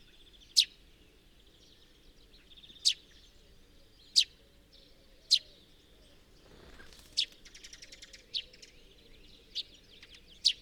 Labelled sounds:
Eurasian Tree Sparrow (Passer montanus)
- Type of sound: call